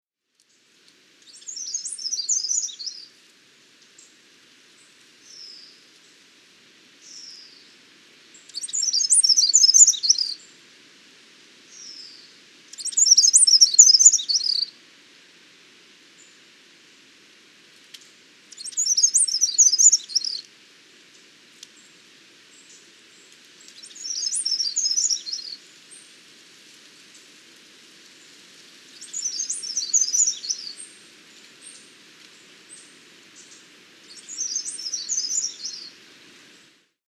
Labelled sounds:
Ochraceous Wren (Troglodytes ochraceus)
- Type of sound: song
- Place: Providencia road, Cerro de la Muerte, San José, Costa Rica
- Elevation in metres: 2700
- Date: 2010-03-18 17:10